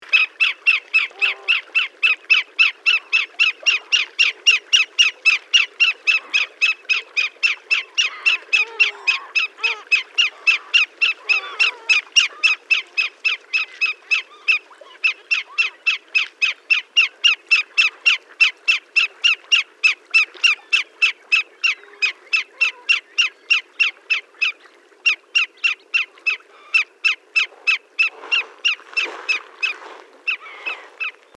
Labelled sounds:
Greater Yellowlegs (Tringa melanoleuca)
- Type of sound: call
- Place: Salton Sea, Imperial County, California, United States
- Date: 2009-01-03 14:00
- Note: agitated calls from a single bird as I approached it